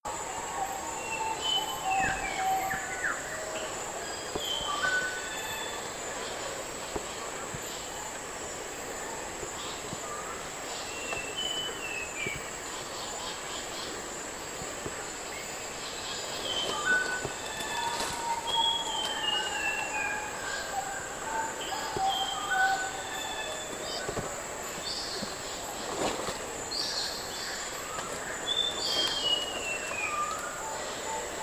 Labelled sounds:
Northern Fantail (Rhipidura rufiventris)
- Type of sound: call, hooded butcherbird, spangled drongo
- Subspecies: gularis
- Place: Karawari Lodge, East Sepik Province, Papua New Guinea
- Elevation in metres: 50
- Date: 2010-07-18 08:00